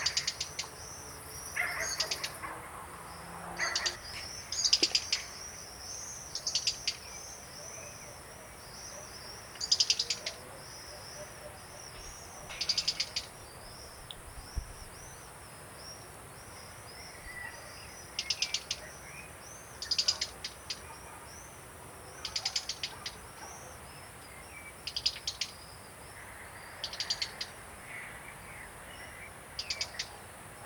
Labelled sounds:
Black Redstart (Phoenicurus ochruros)
- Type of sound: alarm call